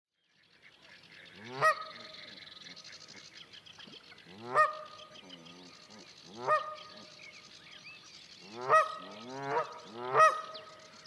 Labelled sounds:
Canada Goose (Branta canadensis)
- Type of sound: call
- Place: Sala Municipality, Västmanland County, Sweden
- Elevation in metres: 60
- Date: 2022-06-04 06:30